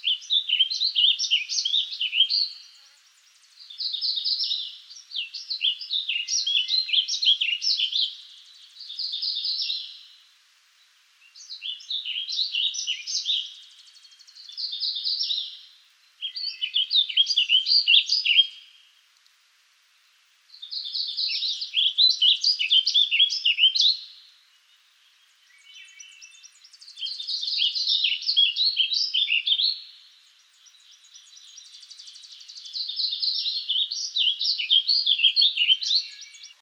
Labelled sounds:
Warbling Vireo (Vireo gilvus)
- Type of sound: song